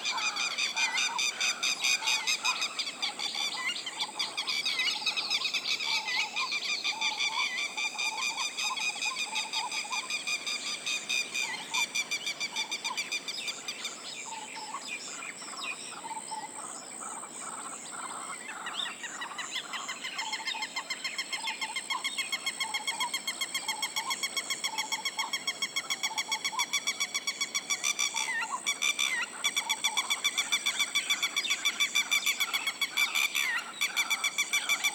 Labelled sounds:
Red-wattled Lapwing (Vanellus indicus)
- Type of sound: call